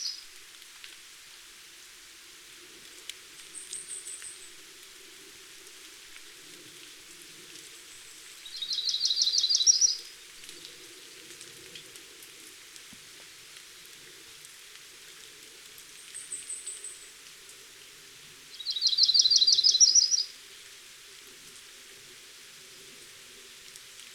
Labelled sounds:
Myrtle Warbler (Setophaga coronata)
- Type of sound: song